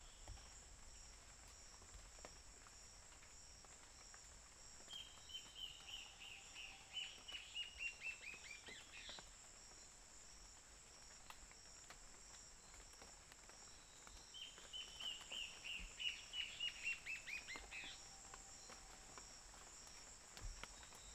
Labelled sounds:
Peruvian Warbling Antbird (Hypocnemis peruviana)
- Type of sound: song
- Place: Brazil
- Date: 2009-04-14
- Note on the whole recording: track T2077